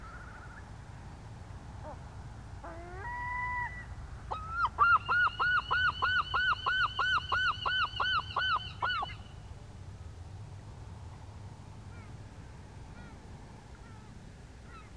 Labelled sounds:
European Herring Gull (Larus argentatus)
- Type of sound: call
- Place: Barleycove, County Cork, Ireland
- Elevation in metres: 0
- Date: 2022-08-10 07:00